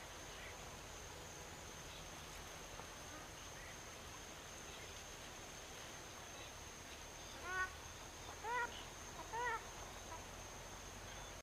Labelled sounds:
Western Swamphen (Porphyrio porphyrio)
- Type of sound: call